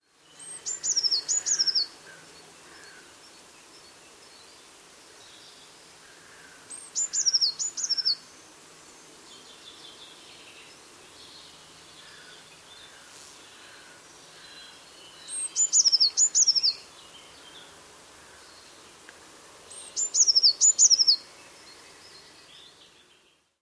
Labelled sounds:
Eurasian Blue Tit (Cyanistes caeruleus)
- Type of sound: song
- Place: Moirans, France
- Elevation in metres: 190
- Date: 2003-03-17 10:00